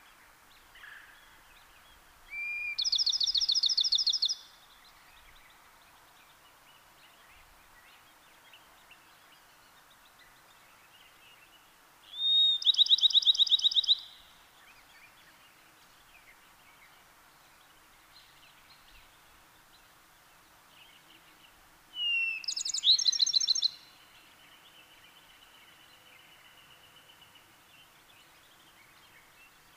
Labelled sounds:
Bachman's Sparrow (Peucaea aestivalis)
- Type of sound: song